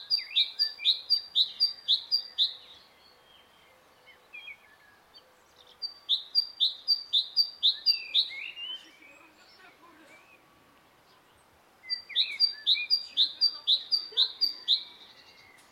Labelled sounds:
Great Tit (Parus major)
- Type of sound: song